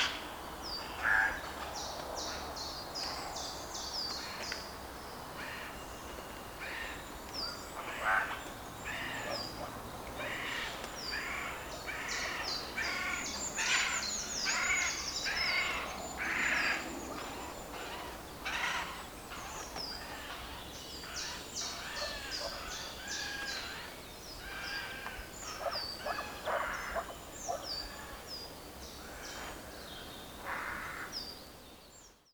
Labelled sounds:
Eurasian Jay (Garrulus glandarius)
- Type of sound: call